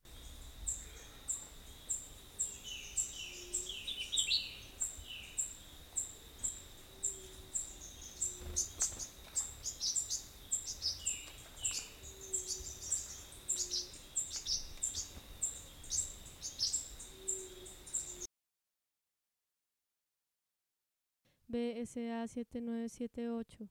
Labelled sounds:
Bronzy Inca (Coeligena coeligena)
- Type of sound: song
- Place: Hacienda Termópilas, El Laurel, Neira, Caldas, Colombia
- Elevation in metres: 2250
- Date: 2002-02-25